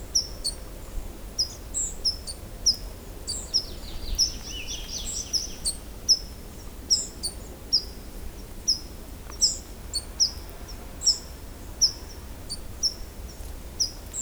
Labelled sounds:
Tree Pipit (Anthus trivialis)